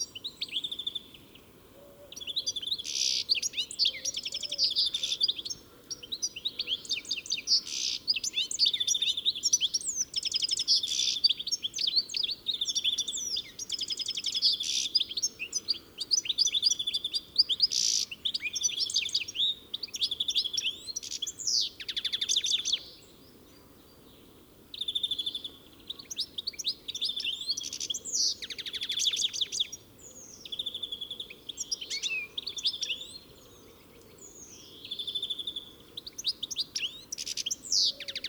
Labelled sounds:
European Goldfinch (Carduelis carduelis)
- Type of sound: song